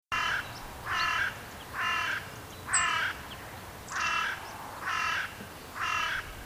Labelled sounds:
Carrion Crow (Corvus corone)
- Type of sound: call
- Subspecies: corone
- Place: Biscarrosse, Landes, Aquitaine, France
- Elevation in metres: 20
- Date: 2013-10-11 12:00
- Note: Birds calling from a pasture near a stream between two lakes. Birds hidden behind aquatic vegetation along the water